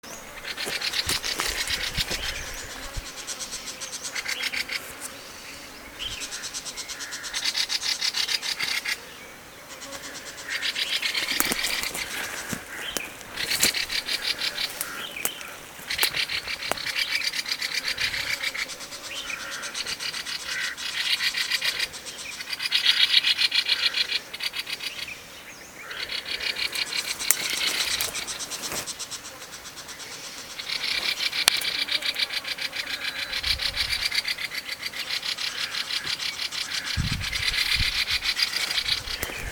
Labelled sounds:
Grey-backed Shrike (Lanius tephronotus)
- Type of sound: call
- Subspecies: tephronotus
- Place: Tatkon, Yamethin, Naypyidaw Union Territory, Myanmar
- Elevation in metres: 440
- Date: 2015-10-26 09:00